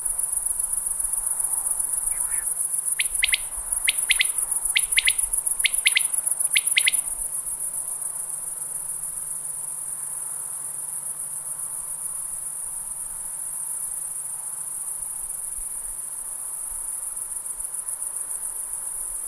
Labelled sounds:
Common Quail (Coturnix coturnix)
- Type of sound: song
- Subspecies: coturnix
- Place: Kerzers FR, Switzerland
- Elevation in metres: 440
- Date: 2014-07-15 22:00